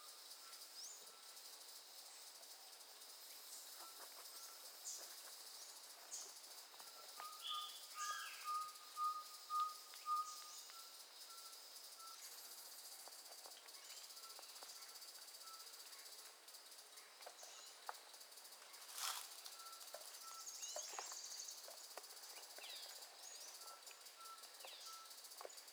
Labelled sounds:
Subtropical Pygmy Owl (Glaucidium parkeri)
- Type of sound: song